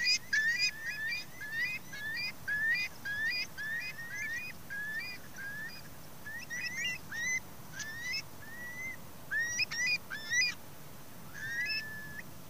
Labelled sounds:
Eurasian Curlew (Numenius arquata)
- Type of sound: nocturnal flight call